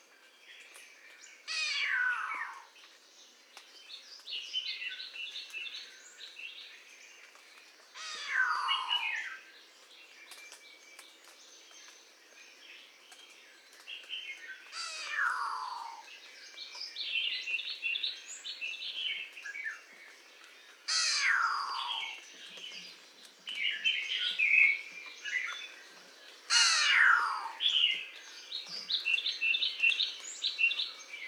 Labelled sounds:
Greater Coucal (Centropus sinensis)
- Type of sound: call
- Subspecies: sinensis
- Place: Pak Sha O, Sai Kung District, New Territories, Hong Kong, China
- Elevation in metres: 70
- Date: 2020-04-26 06:30
- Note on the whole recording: Edge of evergreen broadleaf secondary forest. Normalised, 8dB NR, 12dB HP 500Hz